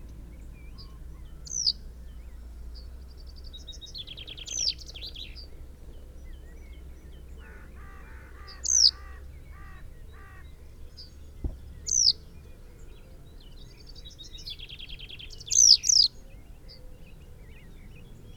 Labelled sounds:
Western Yellow Wagtail (Motacilla flava)
- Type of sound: call